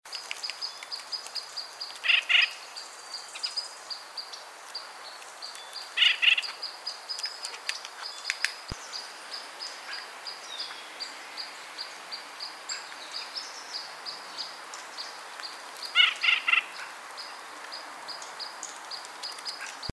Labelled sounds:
White-breasted Nuthatch (Sitta carolinensis)
- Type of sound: call
- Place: Flagstaff, Coconino, Arizona, United States
- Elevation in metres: 2100
- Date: 2013-08-24 09:00